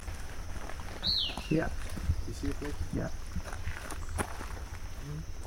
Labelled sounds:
Euler's Flycatcher (Lathrotriccus euleri)
- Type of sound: song
- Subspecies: bolivianus
- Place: Ridge south of Miazi, Nangaritza, Zamora-Chinchipe, Ecuador
- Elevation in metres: 1100
- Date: 2020-02-01 10:37